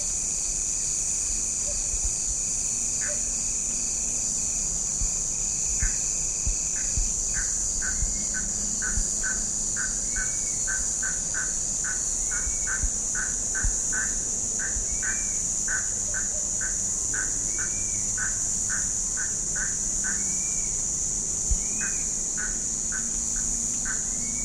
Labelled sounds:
White-mantled Barbet (Capito hypoleucus)
- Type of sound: call